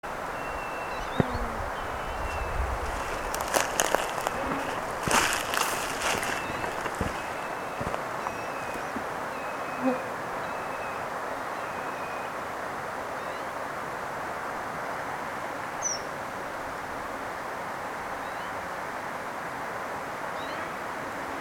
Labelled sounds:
Siberian Nuthatch (Sitta arctica)
- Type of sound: begging call
- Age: juvenile
- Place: Momskiy Natsional'nyy Ulus, Sakha Republic, Russian Federation
- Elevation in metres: 340
- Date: 2021-07-08 07:30